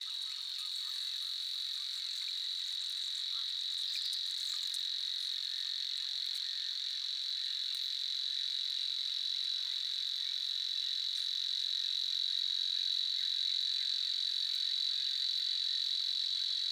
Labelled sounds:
Savi's Warbler (Locustella luscinioides)
- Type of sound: song
- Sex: male
- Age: adult
- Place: Uppsala, Uppsala County, Sweden
- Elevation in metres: 40
- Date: 2022-06-25 02:00